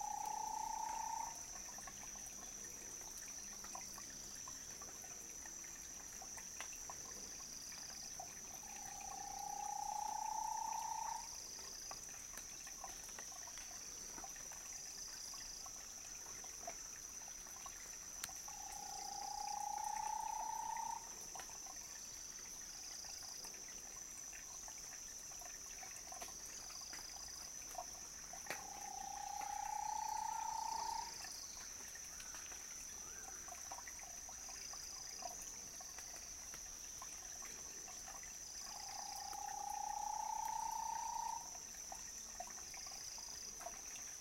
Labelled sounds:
Bahia Tapaculo (Eleoscytalopus psychopompus)
- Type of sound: song